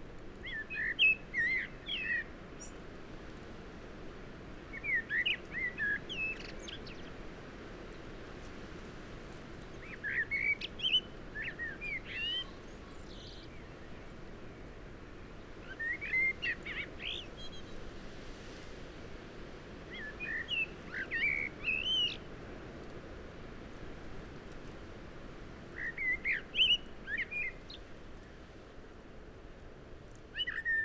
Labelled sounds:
Common Blackbird (Turdus merula)
- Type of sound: song